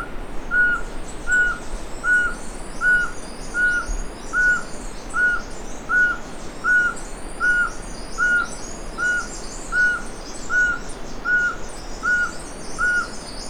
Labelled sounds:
Yungas Pygmy Owl (Glaucidium bolivianum)
- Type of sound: song